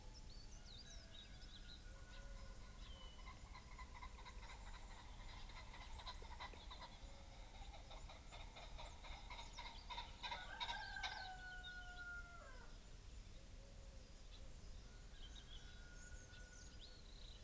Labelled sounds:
Common Pheasant (Phasianus colchicus)
- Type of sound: call
- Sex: male
- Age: adult
- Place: Ryedale District (near Helperthorpe), North Yorkshire, England, United Kingdom
- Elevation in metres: 80
- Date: 2021-02-03 07:51